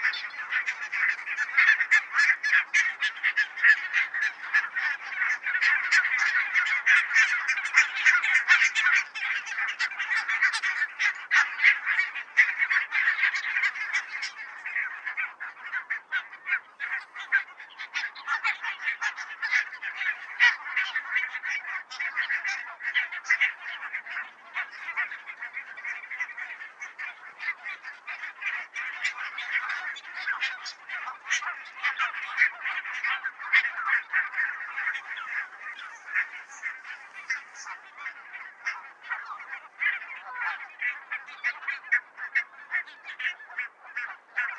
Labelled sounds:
Barnacle Goose (Branta leucopsis)